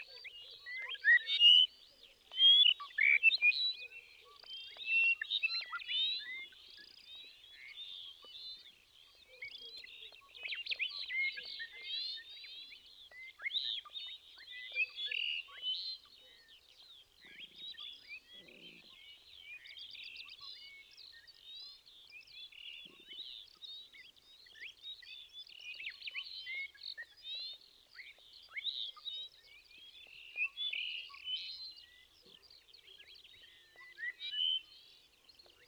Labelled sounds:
Dupont's Lark (Chersophilus duponti)
- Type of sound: song